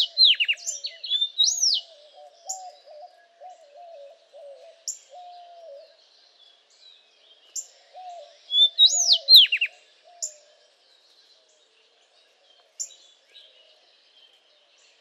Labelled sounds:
Happy Wren (Pheugopedius felix)
- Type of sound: song